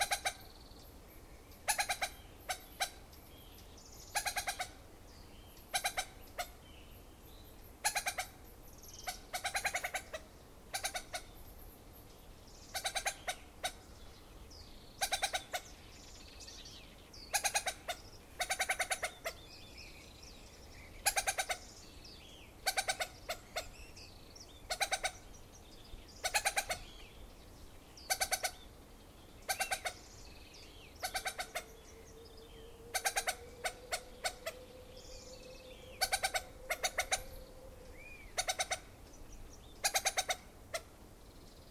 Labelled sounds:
Chestnut-throated Huet-huet (Pteroptochos castaneus)